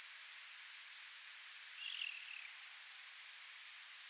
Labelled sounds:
Water Rail (Rallus aquaticus)
- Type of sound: nocturnal flight call
- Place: Bremerhaven, Bremen, Germany
- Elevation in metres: 10
- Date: 2020-09-13 00:30